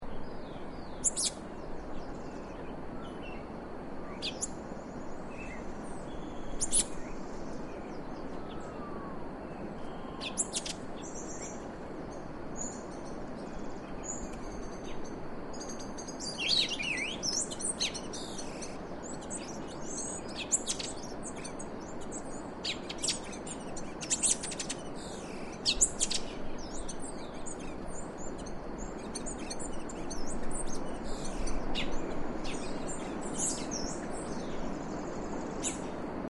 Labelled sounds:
Lemon-rumped Tanager (Ramphocelus icteronotus)
- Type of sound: song
- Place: Mindo, Pichincha, Ecuador
- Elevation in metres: 1200
- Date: 2011-04-18 06:54
- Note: intricate song